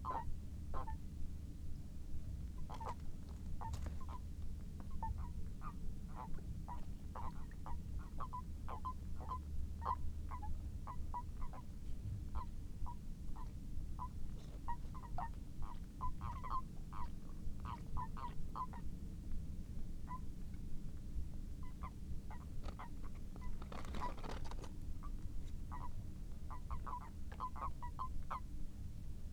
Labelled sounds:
Common Toad (Bufo bufo)
- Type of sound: advertisement call